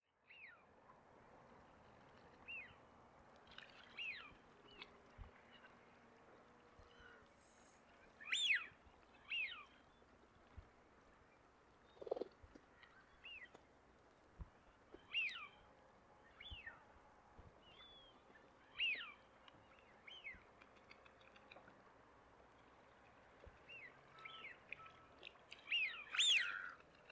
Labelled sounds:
Eurasian Wigeon (Mareca penelope)
- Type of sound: call
- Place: Ballinrea South, County Cork, Ireland
- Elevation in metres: 0
- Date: 2021-11-20 14:13